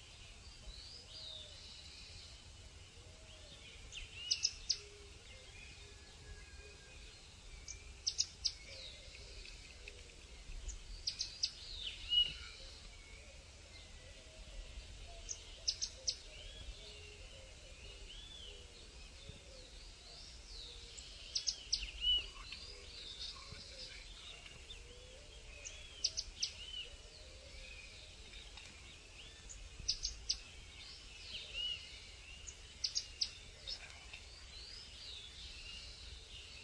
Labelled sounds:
White-crested Tyrannulet (Serpophaga subcristata)
- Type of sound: call